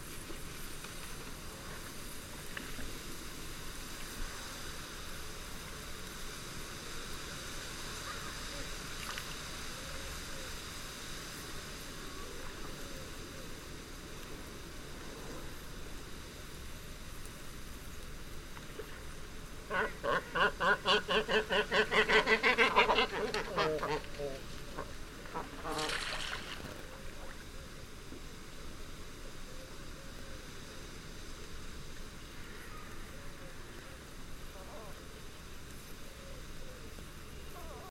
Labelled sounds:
Great Cormorant (Phalacrocorax carbo)
- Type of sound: call